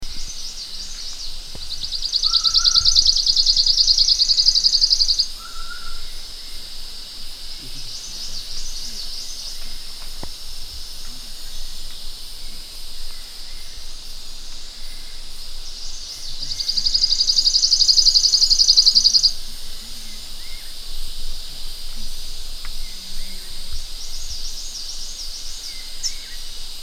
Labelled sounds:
Emei Leaf Warbler (Phylloscopus emeiensis)
- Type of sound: song
- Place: Foping Nature Reserve, Qinling Mountains, Shaanxi, China
- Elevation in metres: 1550
- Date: 2012-05-20
- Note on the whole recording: Not seen but based on comparison and sonogram appears to be this species. Note the intervals between calling seems to vary considerably - compare with XC110235